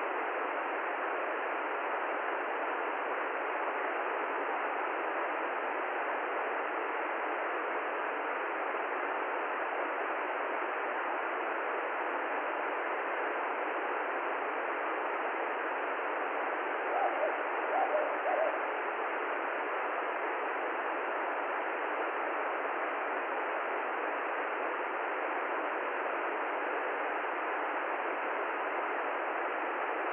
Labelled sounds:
African Wood Owl (Strix woodfordii)
- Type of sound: call